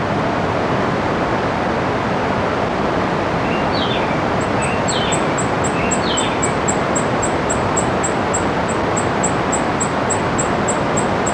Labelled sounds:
Geoffroy's Daggerbill (Schistes geoffroyi)
- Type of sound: call
- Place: San Pedro (i.e. Cock of the Rock Lodge), Manu Road (1500-1700), Peru
- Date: 2001-10-19 08:00
- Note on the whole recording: long series of calls/songs. Habitat: Montane forest (>1000 m asl), Roadside. Ref: CR01A645